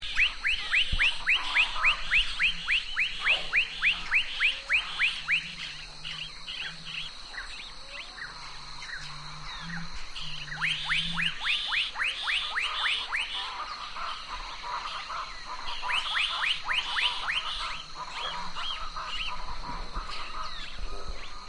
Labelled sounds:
Black-capped Donacobius (Donacobius atricapilla)
- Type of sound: song
- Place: Pantanal Wildlife Center, MT, Brazil
- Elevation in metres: 110
- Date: 2011-09-04 06:05